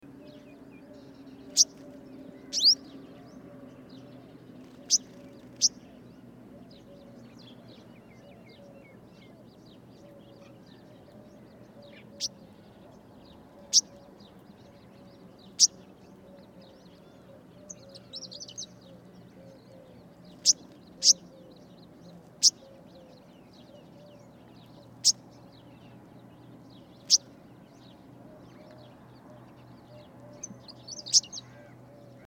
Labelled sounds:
Purple Sunbird (Cinnyris asiaticus)
- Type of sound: call
- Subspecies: brevirostris
- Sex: male
- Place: Khatmat Milalah, Oman
- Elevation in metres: 50
- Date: 2010-01-26 07:15
- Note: Bird seen, moulting into summerplumage (or imm. bird?)